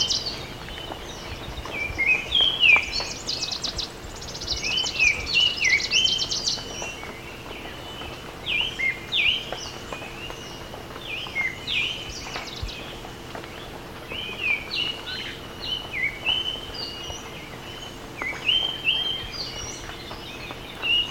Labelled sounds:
Great Thrush (Turdus fuscater)